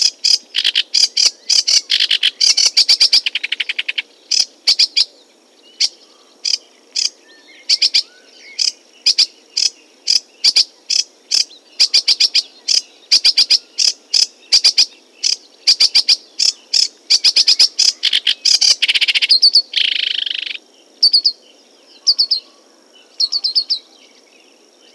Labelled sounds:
Sedge Warbler (Acrocephalus schoenobaenus)
- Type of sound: song